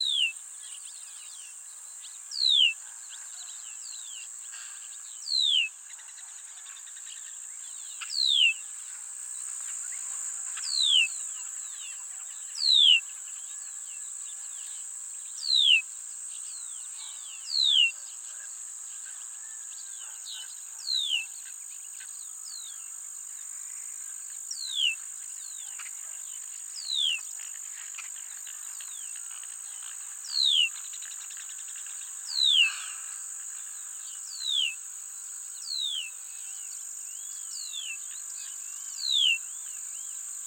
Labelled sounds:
Red-winged Blackbird (Agelaius phoeniceus)
- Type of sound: call
- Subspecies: gubernator
- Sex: male
- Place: Parque Estatal Sierra Morelos, Toluca de Lerdo, Toluca, Estado de México, Mexico
- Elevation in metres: 2700
- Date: 2022-07-12 10:31